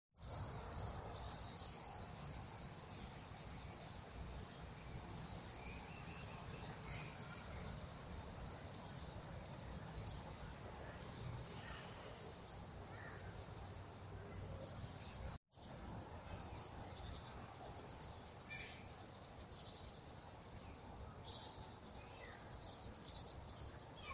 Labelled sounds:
Vinous-throated Parrotbill (Sinosuthora webbiana)
- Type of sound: alarm call, call, flight call
- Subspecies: webbiana
- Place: Shanghai High School (Gecko's Place), China
- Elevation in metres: 10
- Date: 2018-05-15 16:00